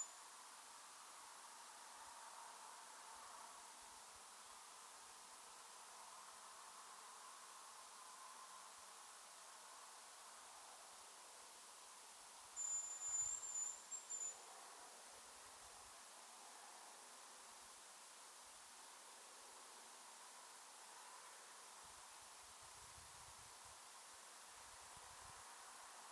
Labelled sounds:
Hazel Grouse (Tetrastes bonasia)
- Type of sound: song